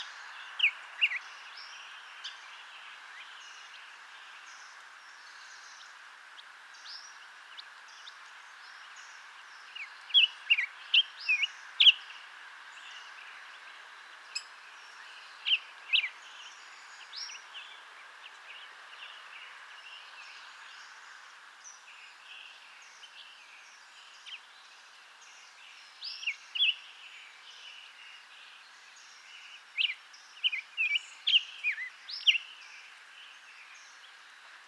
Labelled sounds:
Black-headed Grosbeak (Pheucticus melanocephalus)